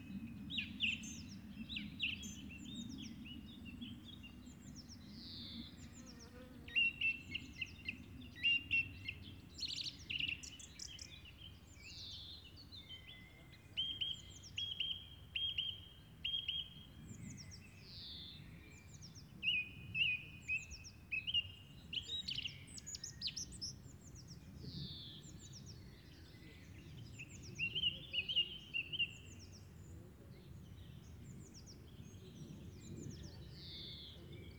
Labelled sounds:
Song Thrush (Turdus philomelos)
- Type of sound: song